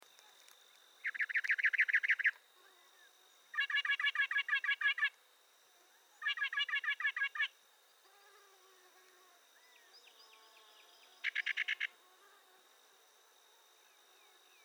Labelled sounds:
Northern Mockingbird (Mimus polyglottos)
- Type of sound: song
- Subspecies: polyglottos
- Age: adult
- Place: Whitewater Draw WA, near McNeal, Cochise Co, Arizona, United States
- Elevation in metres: 1200
- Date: 2020-05-09 18:49
- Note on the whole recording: exposed perch 2 m up on a relatively-tall mesquite clump; second stanza from start sounds like Lesser Nighthawk imitation; Bullock's Oriole after 2:56; Ash-throated Flycatcher; Cassin's Kingbird after 3:58